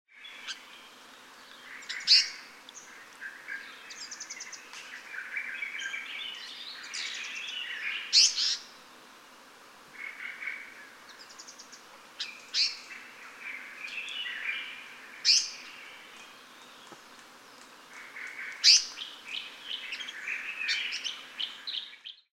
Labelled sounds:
African Paradise Flycatcher (Terpsiphone viridis)